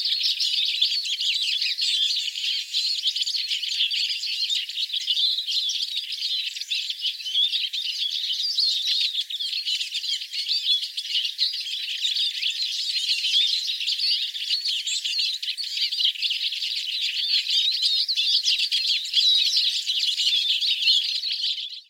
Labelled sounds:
Eurasian Siskin (Spinus spinus)
- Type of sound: song